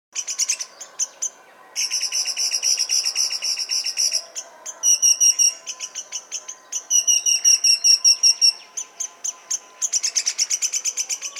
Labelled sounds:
Black-headed Sibia (Heterophasia desgodinsi)
- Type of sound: call
- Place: Golden Temple, Kunming Shi, Yunnan Sheng, China
- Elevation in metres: 2000
- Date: 2002-06-22 08:45
- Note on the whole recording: Reworking an old recording from rather coarse notes, this one registered as bona fiide BhS, seen and all. What I hear however does not sound 100% convincing. So if a kind sole knows better, I am keen to hear